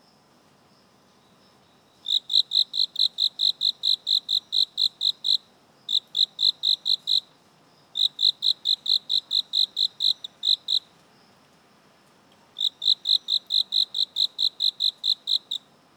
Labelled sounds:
Japanese burrowing cricket (Velarifictorus micado)
- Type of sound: calling song